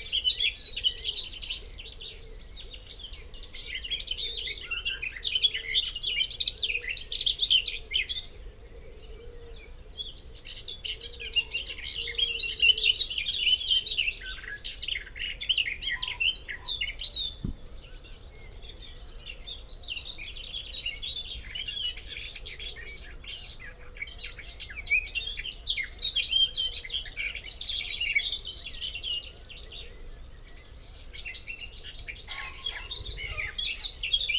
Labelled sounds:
Garden Warbler (Sylvia borin)
- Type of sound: song